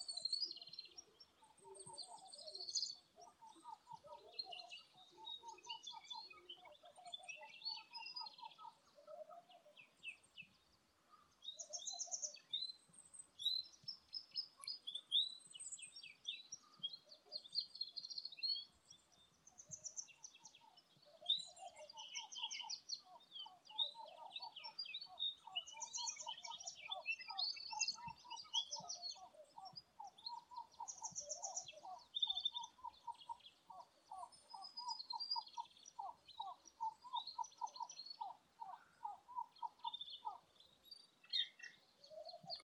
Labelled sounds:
Arabian Partridge (Alectoris melanocephala)
- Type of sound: call
- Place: Abha, Aseer Province, Saudi Arabia
- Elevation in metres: 2500
- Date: 2020-06-13 06:30